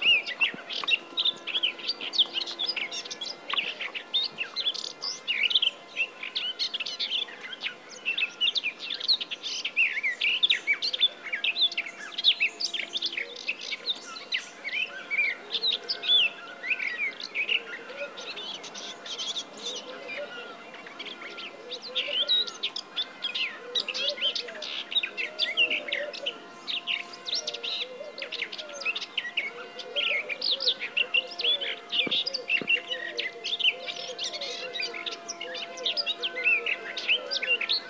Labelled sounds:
Garden Warbler (Sylvia borin)
- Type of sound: song